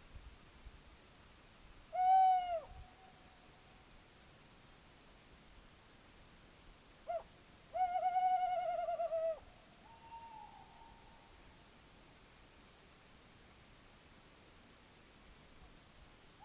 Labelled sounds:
Tawny Owl (Strix aluco)
- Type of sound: song